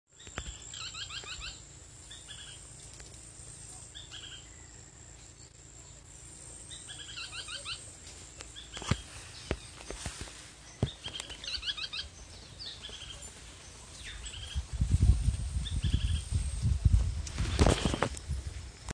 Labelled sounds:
Dark-breasted Spinetail (Synallaxis albigularis)
- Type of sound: call
- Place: Maraã, Amazonas, Brazil
- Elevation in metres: 30
- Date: 2017-09-02 09:30
- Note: Caburini community. Varzea forest